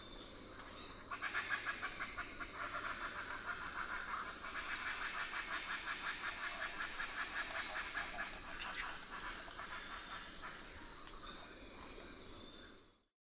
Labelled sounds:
Pale-tailed Barbthroat (Threnetes leucurus)
- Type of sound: song